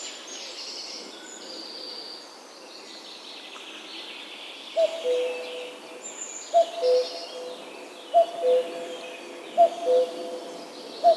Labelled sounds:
Common Cuckoo (Cuculus canorus)
- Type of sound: song